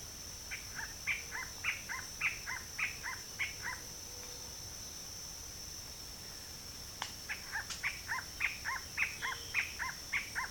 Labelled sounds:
Jet Antbird (Cercomacra nigricans)